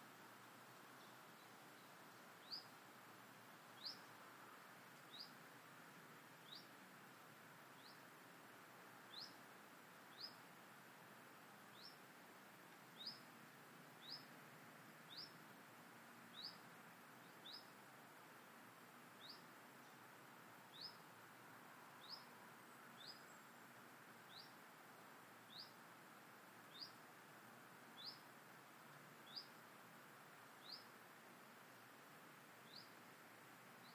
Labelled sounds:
Common Chiffchaff (Phylloscopus collybita)